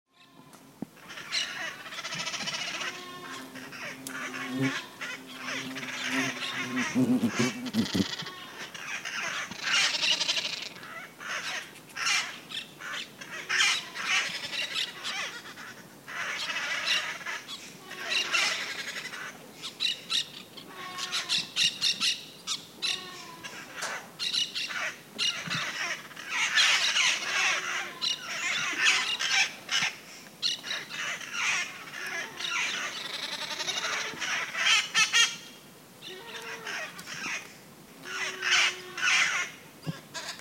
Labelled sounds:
Red-masked Parakeet (Psittacara erythrogenys)
- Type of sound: call, song
- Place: Reserva Natural La Ceiba (Zapotillo - Loja) Cabeza de Toro, Ecuador
- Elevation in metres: 460
- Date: 2014-09-03 10:30